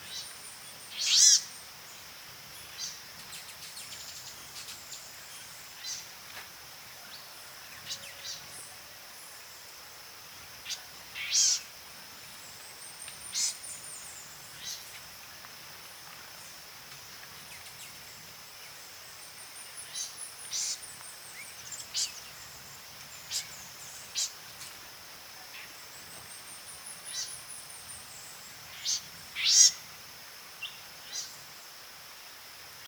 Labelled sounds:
House Wren (Troglodytes aedon)
- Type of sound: call